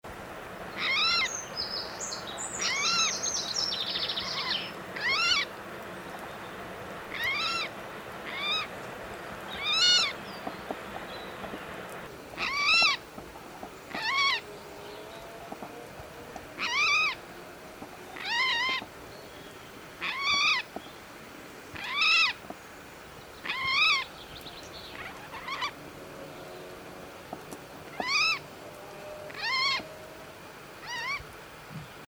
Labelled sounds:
Water Rail (Rallus aquaticus)
- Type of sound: call
- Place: Kidwelly, Carmarthenshire, Wales, United Kingdom
- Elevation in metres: 10
- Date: 2018-03-07 11:00